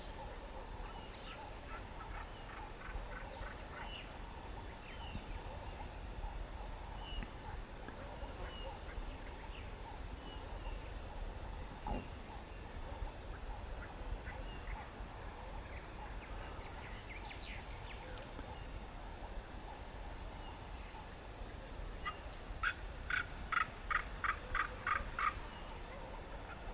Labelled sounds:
Northern Black Korhaan (Afrotis afraoides)
- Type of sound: call